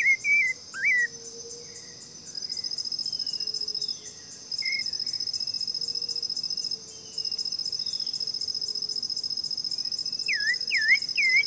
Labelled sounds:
Pale-breasted Thrush (Turdus leucomelas)
- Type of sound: dawn song